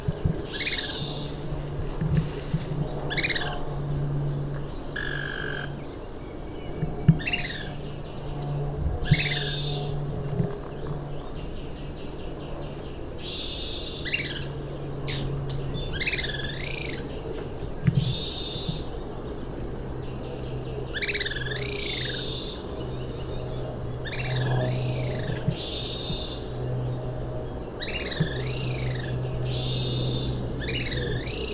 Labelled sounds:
Stub-tailed Spadebill (Platyrinchus cancrominus)
- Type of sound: call
- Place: Bahia Principe Tulum, Quintana Roo, Mexico
- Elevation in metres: 10
- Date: 2018-06-25 18:00